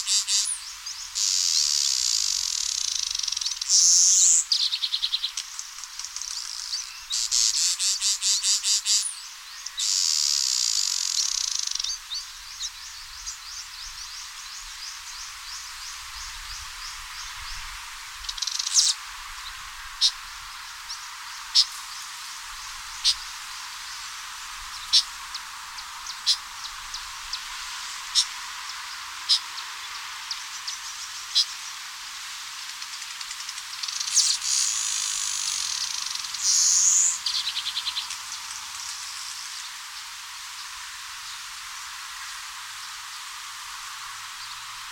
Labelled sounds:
Southern Masked Weaver (Ploceus velatus)
- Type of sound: song